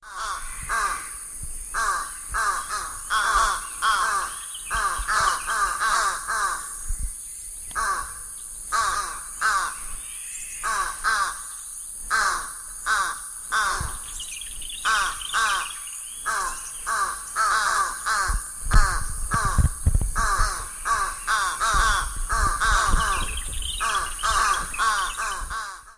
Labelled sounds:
Slender-billed Crow (Corvus enca)
- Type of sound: call
- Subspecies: compilator
- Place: Teupah Barat, Kabupaten Simeulue, Aceh, Indonesia
- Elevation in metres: 20
- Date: 2017-03-23 07:00